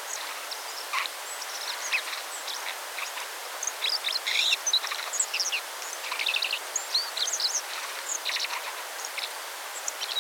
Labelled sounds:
White-throated Redstart (Phoenicurus schisticeps)
- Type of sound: subsong